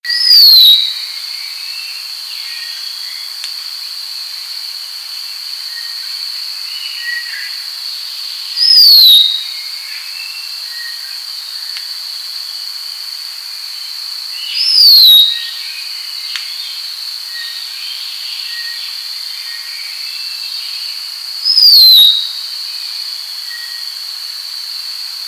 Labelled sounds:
Spot-throat (Modulatrix stictigula)
- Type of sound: call
- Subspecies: pressa
- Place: Nyumbanitu, Udzungwa Mts, Iringa Region, Tanzania
- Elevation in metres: 1720
- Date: 1992-03-24 06:25
- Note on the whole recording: Another example of possible the most common type of call (of at least two types) - this example is in a typical tempo - sometimes they call at a much faster tempo